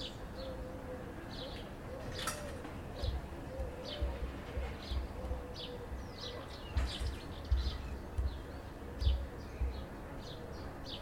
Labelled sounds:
Sardinian Warbler (Curruca melanocephala)
- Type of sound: song